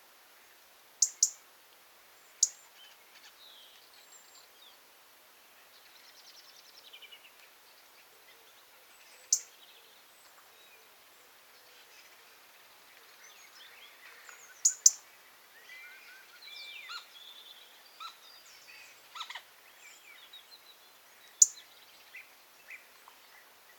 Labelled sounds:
European Robin (Erithacus rubecula)
- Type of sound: call